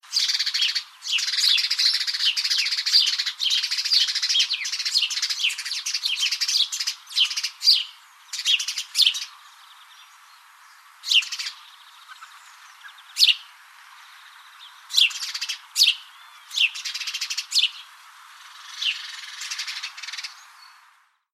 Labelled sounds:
Italian Sparrow (Passer italiae)
- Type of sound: call
- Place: Corte, Haute-Corse, Corse, France
- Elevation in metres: 460
- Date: 2015-05-08 07:00